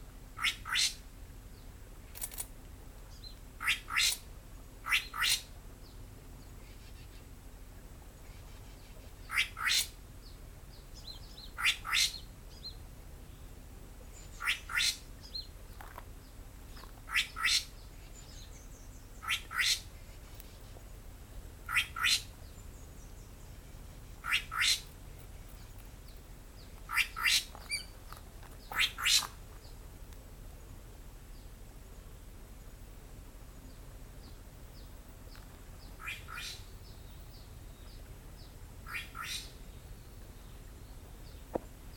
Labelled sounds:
Greater Racket-tailed Drongo (Dicrurus paradiseus)
- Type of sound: call